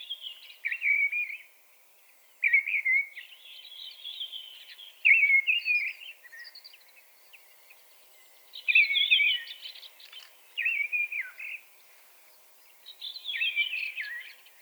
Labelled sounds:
Mistle Thrush (Turdus viscivorus)
- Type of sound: song